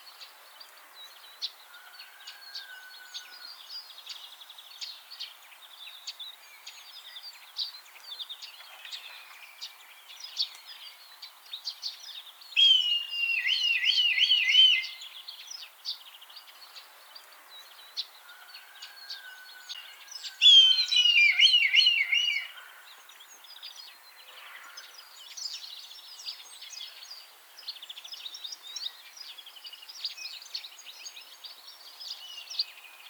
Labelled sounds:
Red Kite (Milvus milvus)
- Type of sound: call, duet
- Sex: female, male
- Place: Hagenheim (Hofstetten), Landsberg am Lech, Oberbayern, Bayern, Germany
- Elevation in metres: 650
- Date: 2021-03-31 09:20
- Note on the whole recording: at the edge of the Village. One Red Kite recorded nearby calls in an big tree, the other answers from a sitting wood in the field